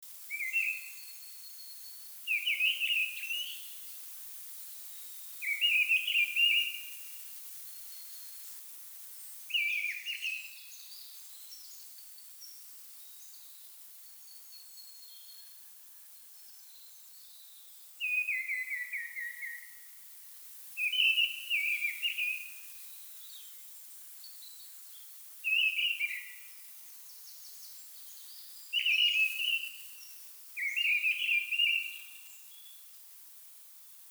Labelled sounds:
Mistle Thrush (Turdus viscivorus)
- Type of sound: song
- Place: Hagenheimer Wald near Hofstetten, Landsberg /Lech, Oberbayern, Bayern, Germany
- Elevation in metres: 700
- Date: 2018-04-14 06:40